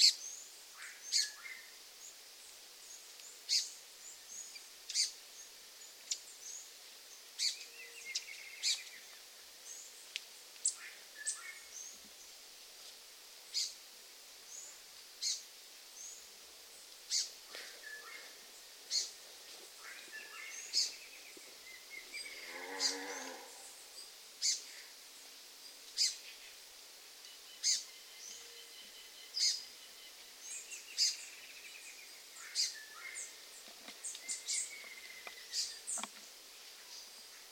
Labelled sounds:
Red-legged Honeycreeper (Cyanerpes cyaneus)
- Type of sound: call